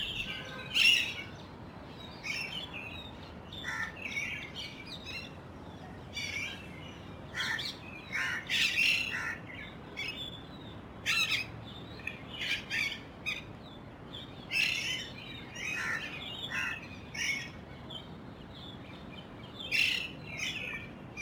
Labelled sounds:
Alexandrine Parakeet (Psittacula eupatria)
- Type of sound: call
- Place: New Delhi, South East Delhi, Delhi, India
- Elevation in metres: 220
- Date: 2017-05-23 06:30
- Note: Calls coming from fig trees in which alexandrine and rose-ringed parakeets had been observed in earlier. Some noise reduction